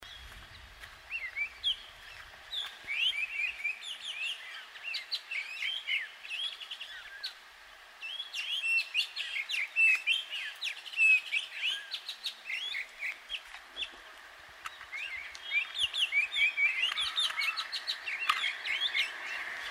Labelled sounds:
Rufous-necked Laughingthrush (Pterorhinus ruficollis)
- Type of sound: call, song
- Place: en route Bomdila, India
- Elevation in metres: 1700
- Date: 2017-04-25 14:00
- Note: Flock of aprox. 5 birds